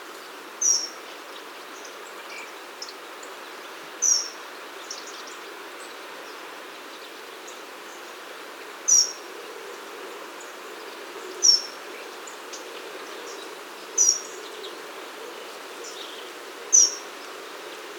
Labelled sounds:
Dunnock (Prunella modularis)
- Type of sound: call